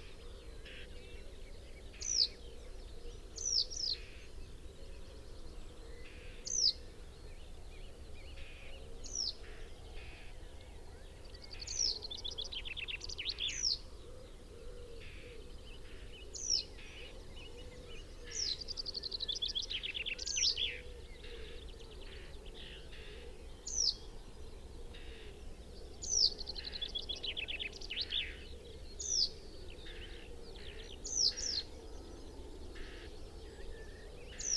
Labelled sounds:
Western Yellow Wagtail (Motacilla flava)